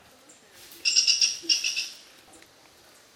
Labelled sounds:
Squirrel Cuckoo (Piaya cayana)
- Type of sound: call
- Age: adult
- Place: Reserva do Setor Sítio de Recreio Caraíbas-Goiânia, Goiás, Brazil
- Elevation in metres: 750
- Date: 2022-11-11 14:59
- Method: in the hand